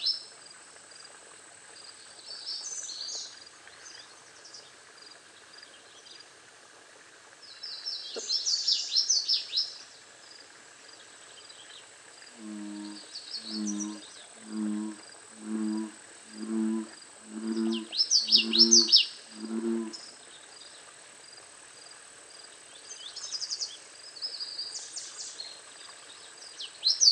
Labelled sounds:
Common Yellowthroat (Geothlypis trichas)
- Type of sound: song